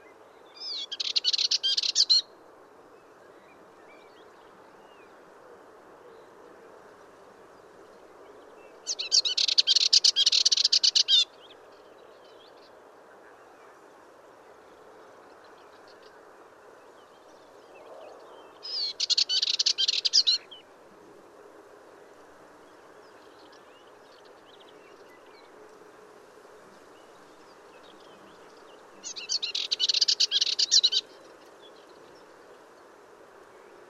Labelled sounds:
Sardinian Warbler (Curruca melanocephala)
- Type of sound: song